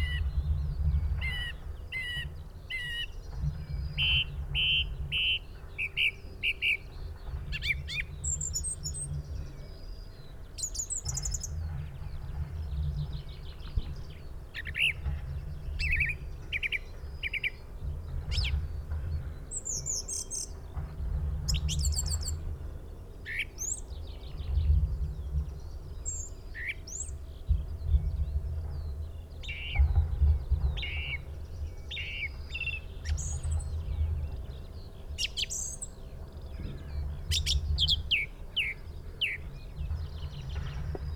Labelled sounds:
Song Thrush (Turdus philomelos)
- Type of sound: song